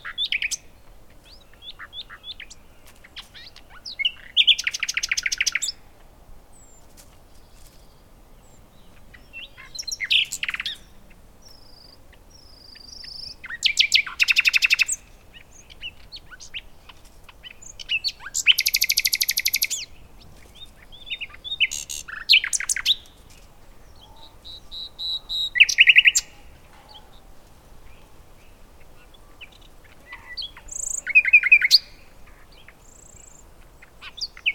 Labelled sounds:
Common Nightingale (Luscinia megarhynchos)
- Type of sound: song